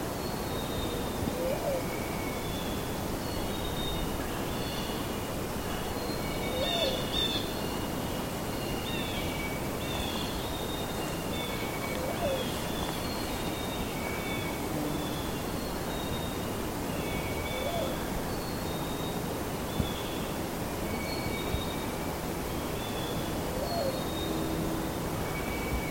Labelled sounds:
Mourning Dove (Zenaida macroura)
- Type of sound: call
- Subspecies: carolinensis
- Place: Brinton Brook Sanctuary, Croton, New York, United States
- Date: 2013-05-04 9:00
- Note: Nest? Context?